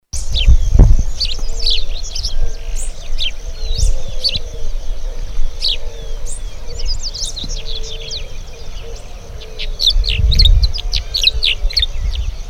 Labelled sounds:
Brown-chested Martin (Progne tapera)
- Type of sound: call, song
- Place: Miramar, San Justo Department, Cordoba, Argentina
- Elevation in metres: 80
- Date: 2004-12-18 11:30
- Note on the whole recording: Swallows or Martins are the main ones among other calls. See id discussion!